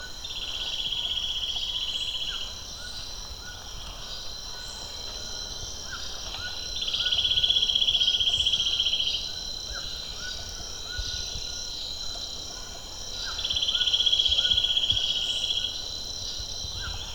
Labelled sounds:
Trilling Gnatwren (Ramphocaenus melanurus)
- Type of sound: song
- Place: Iracema falls, Presidente Figueiredo, Amazonas, Brazil
- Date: 2006-07-17 07:00
- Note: ID certainty 80%. (Archiv. tape 391 side A track 17 seq. A)